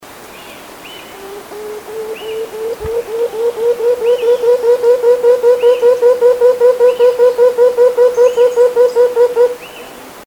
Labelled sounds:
Chestnut-throated Huet-huet (Pteroptochos castaneus)
- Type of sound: song
- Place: Reserva Nacional Altos de Lircay, VII Region., Chile
- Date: 2008-11-03